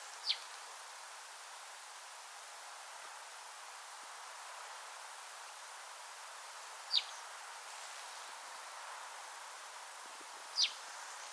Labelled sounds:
House Sparrow (Passer domesticus)
- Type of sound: call
- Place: Szczucin, Małopolskie, Poland
- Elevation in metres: 170
- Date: 2021-02-21 13:55
- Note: Bird heard near bird feeder. Used high-pass filter